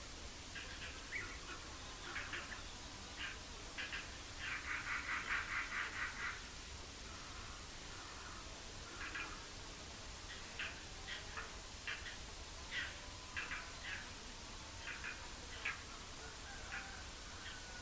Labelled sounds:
European Roller (Coracias garrulus)
- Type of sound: call